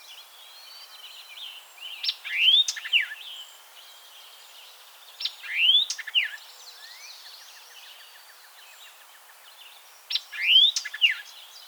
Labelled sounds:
White-eyed Vireo (Vireo griseus)
- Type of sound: song